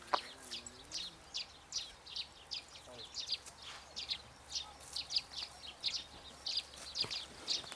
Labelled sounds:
Dead Sea Sparrow (Passer moabiticus)
- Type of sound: call
- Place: Gawr as-Safi, Aghwar Janoobiyah District, Karak Governorate, Jordan
- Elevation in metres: -390
- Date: 2023-04-05 14:30